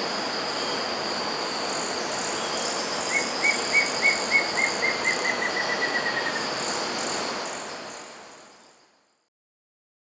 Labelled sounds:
Spot-breasted Antvireo (Dysithamnus stictothorax)
- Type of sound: song